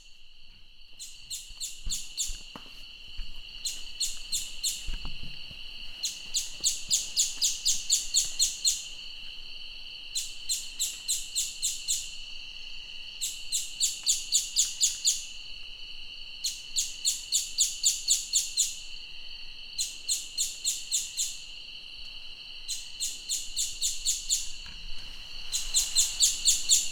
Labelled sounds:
Streak-capped Treehunter (Thripadectes virgaticeps)
- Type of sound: call
- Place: Chestnut-capped Piha ProAves reserve, Colombia
- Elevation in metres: 1800
- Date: 2018-09-02 06:30